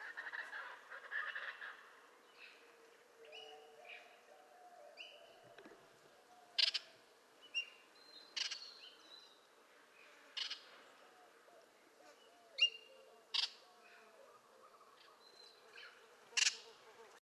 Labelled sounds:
Streak-backed Oriole (Icterus pustulatus)
- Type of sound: call